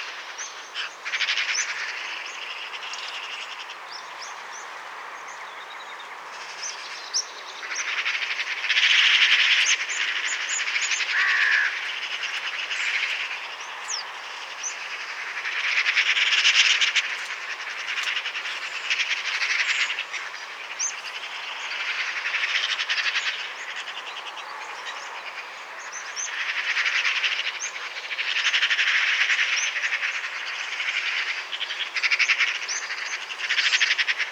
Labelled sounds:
Eurasian Magpie (Pica pica)